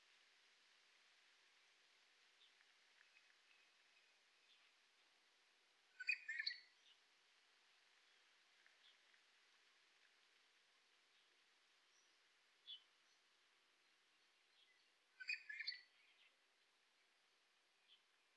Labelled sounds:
Grey Treepie (Dendrocitta formosae)
- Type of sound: song